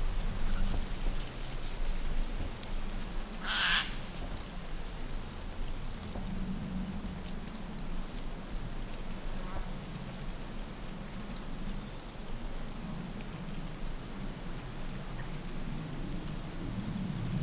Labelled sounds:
Cyrtaspis scutata
- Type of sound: calling song